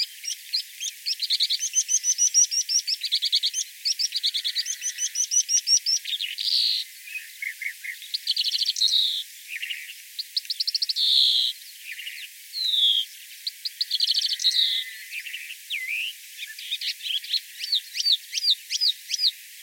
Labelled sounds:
Calandra Lark (Melanocorypha calandra)
- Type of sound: song